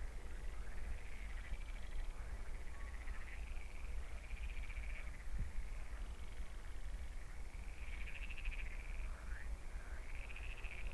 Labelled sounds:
Baillon's Crake (Zapornia pusilla)